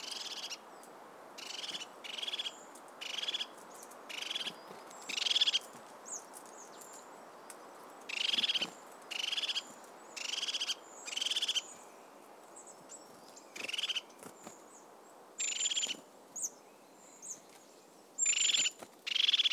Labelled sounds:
European Crested Tit (Lophophanes cristatus)
- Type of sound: alarm call